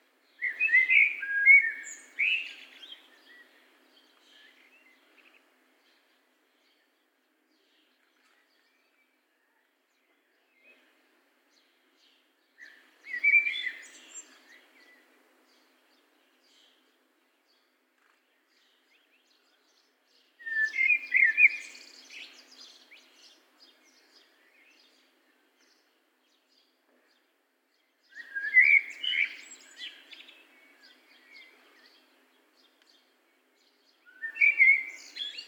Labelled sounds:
Common Blackbird (Turdus merula)